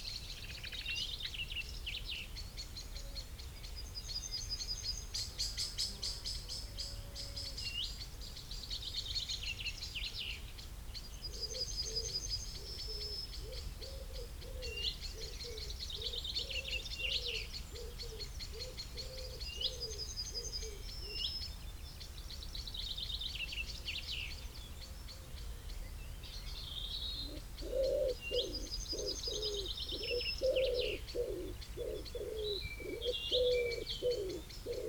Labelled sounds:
Willow Warbler (Phylloscopus trochilus)
- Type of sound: call